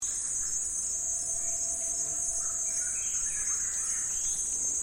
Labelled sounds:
Yellow-spotted Barbet (Buccanodon duchaillui)
- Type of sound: song
- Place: Mbam et Djerem National Park, second camp, forest transect, ecotone savanna-forest, Cameroon
- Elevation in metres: 800
- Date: 2019-03-04 18:00
- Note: Same male as XC468004. But 4 minutes later